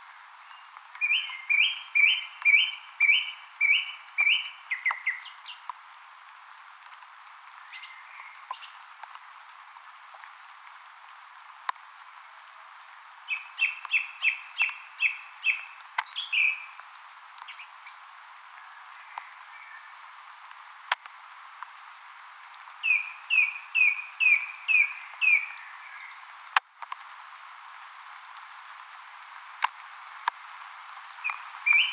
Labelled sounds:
Song Thrush (Turdus philomelos)
- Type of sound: song